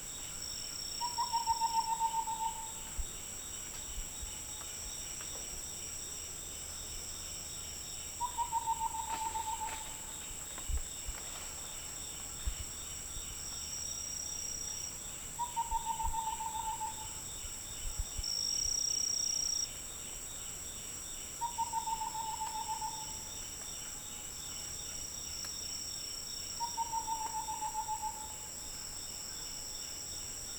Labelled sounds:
Chestnut-winged Babbler (Cyanoderma erythropterum)
- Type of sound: song
- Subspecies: pyrrhophaeum
- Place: Berbak NP area (loc.1), Sumatra, Indonesia
- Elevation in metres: 10
- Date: 2014-08-13 09:16
- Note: same bird as on XC202675